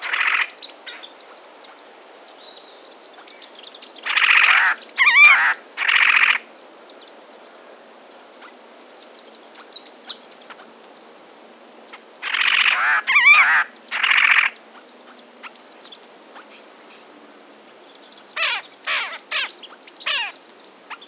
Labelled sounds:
White-browed Babbler (Pomatostomus superciliosus)
- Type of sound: call
- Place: Monarto South, The Rural City of Murray Bridge, South Australia, Australia
- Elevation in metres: 130
- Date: 2023-03-18 11:00